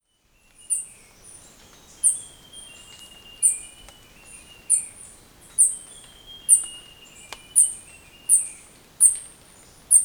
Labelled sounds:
Dusky Bush Tanager (Chlorospingus semifuscus)
- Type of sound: call
- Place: Mindo, Pichincha, Ecuador
- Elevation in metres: 2050
- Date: 2020-02-02 13:00